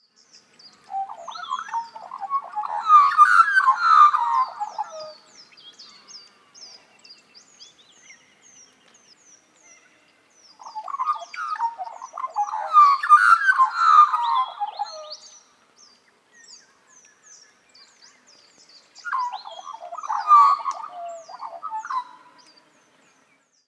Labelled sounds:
Australian Magpie (Gymnorhina tibicen)
- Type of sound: song
- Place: Wyperfeld National Park (near Yaapeet), Victoria, Australia
- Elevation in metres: 80
- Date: 2014-10-11 07:00